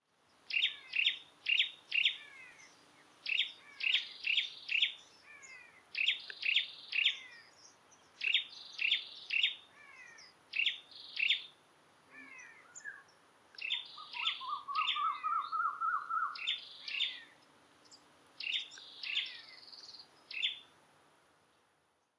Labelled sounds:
Ashy Tailorbird (Orthotomus ruficeps)
- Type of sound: duet, song
- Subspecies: cineraceus
- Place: Gardens Bay East, Singapore
- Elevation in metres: 5
- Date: 2022-07-01 17:30